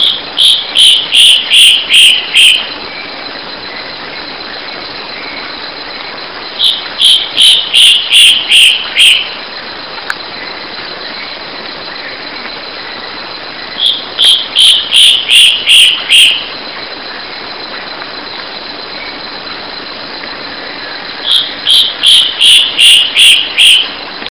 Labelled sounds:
Black-billed Scythebill (Campylorhamphus falcularius)
- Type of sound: call